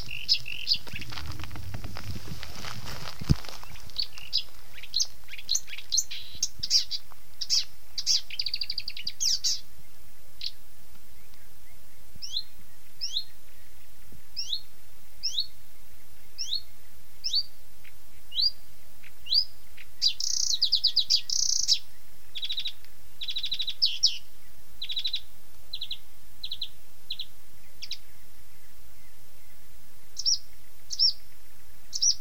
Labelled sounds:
Marsh Warbler (Acrocephalus palustris)
- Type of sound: song